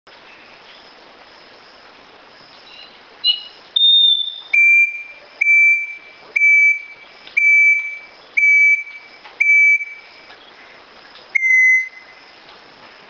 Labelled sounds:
Southern Nightingale-Wren (Microcerculus marginatus)
- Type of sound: song
- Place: Serra do Pardo National Park, near Pardo River, Altamira, Pará., Brazil
- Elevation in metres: 185
- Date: 2009-05-10 06:40